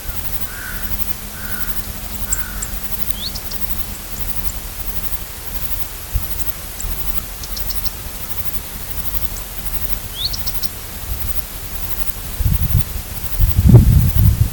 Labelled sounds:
Common Redstart (Phoenicurus phoenicurus)
- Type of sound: alarm call, call
- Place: Isle of Wight (near Ventnor), Isle of Wight, England, United Kingdom
- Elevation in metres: 160
- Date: 2020-08-12 05:13
- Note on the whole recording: 00:33. Same calling bird as XC582030